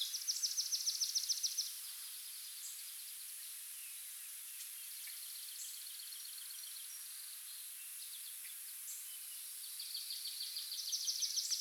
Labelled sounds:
Swamp Sparrow (Melospiza georgiana)
- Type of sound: song